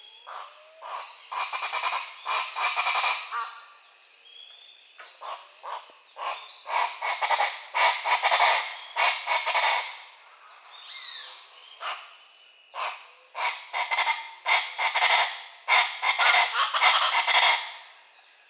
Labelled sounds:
Colombian Chachalaca (Ortalis columbiana)
- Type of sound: song
- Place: Mana Dulce, Cundinamarca, Colombia
- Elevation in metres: 380
- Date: 2020-06-14 08:30